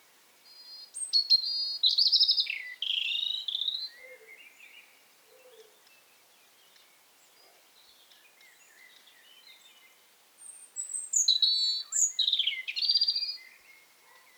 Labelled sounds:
European Robin (Erithacus rubecula)
- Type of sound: song